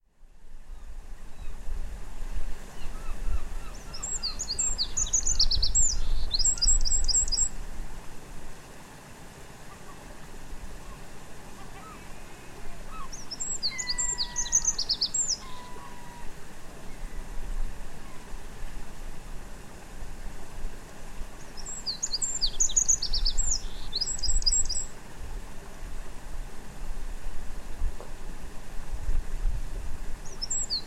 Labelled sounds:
Eurasian Wren (Troglodytes troglodytes)
- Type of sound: song
- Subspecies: hebridensis
- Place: Na h-Eileanan an Iar, Scotland, United Kingdom
- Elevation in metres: 20
- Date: 2015-04-16 08:00